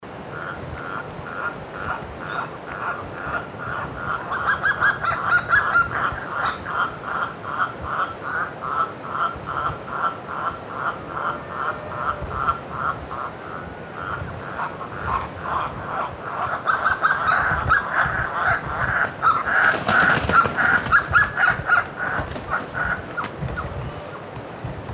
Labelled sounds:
Andean Guan (Penelope montagnii)
- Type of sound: call
- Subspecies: brooki
- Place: Napo: 4.5 km below Oyacachi, Ecuador
- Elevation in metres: 3150
- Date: 1997-04-02 8:15